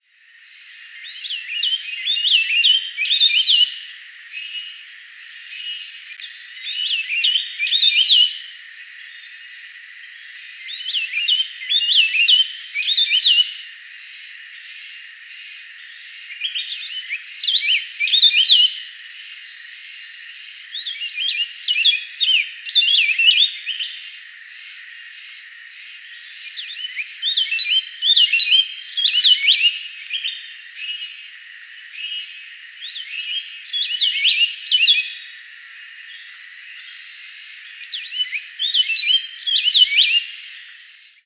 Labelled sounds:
Puff-backed Bulbul (Euptilotus eutilotus)
- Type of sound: song
- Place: Besitang, Kabupaten Langkat, Sumatera Utara, Indonesia
- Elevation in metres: 50
- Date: 2017-04-28 15:59
- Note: Recording equipment: Marantz PMD-661 mkIII / Sennheiser ME 67 Recording modified with Audacity 2.2.0: - normalized (-0.50 dB) - high pass filter (1000 Hz / rolloff 48 dB) - fade in /fade out